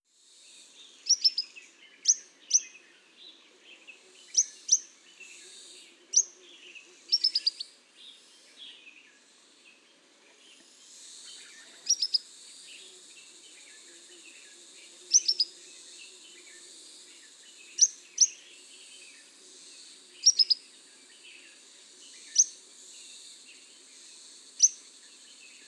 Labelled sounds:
Fork-tailed Sunbird (Aethopyga christinae)
- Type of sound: song
- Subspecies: latouchii
- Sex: male
- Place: Pak Sha O, Sai Kung District, New Territories, Hong Kong, China
- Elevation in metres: 70
- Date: 2016-04-04 08:30
- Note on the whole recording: This bird was perched fairly prominently below the canopy of a tree in evergreen secondary broadleaf forest. It was on its own, and for some time was delivering this vocalisation (original recording nearly 3mins). I have heard and seen other males giving the same song in the same manner in HK